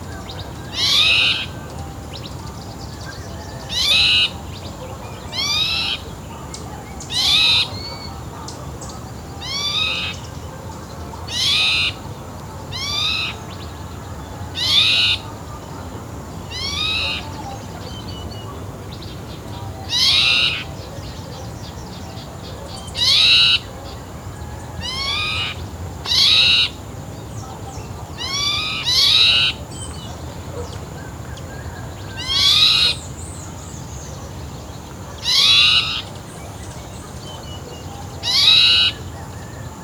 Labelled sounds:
Orange-billed Nightingale-Thrush (Catharus aurantiirostris)
- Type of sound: alarm call
- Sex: female, male
- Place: Parque Estatal Cerro Punhuato, Mexico
- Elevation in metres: 2200
- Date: 2012-08-05 10:00
- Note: Subtropical shrubland/Eucalyptus plantation. A pair of birds in response to my presence near the nest. Same birds as recording XC235934